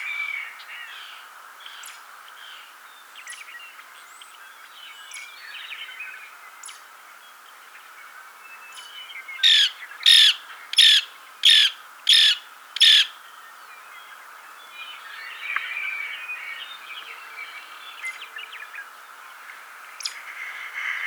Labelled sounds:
Lewis's Woodpecker (Melanerpes lewis)
- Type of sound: call